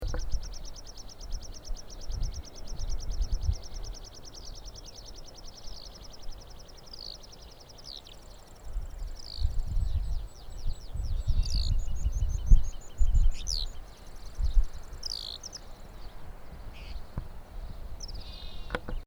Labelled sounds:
Meadow Pipit (Anthus pratensis)
- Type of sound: song
- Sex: male
- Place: Virkie, Shetland Islands, Scotland, United Kingdom
- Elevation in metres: 30
- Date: 2019-05-17 05:15
- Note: Song flight (descent), followed by some Skylark calls